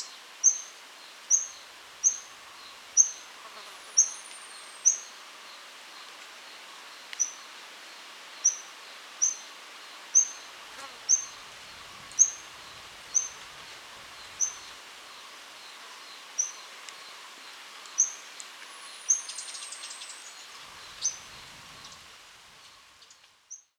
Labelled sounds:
Plain Flowerpecker (Dicaeum minullum)
- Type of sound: song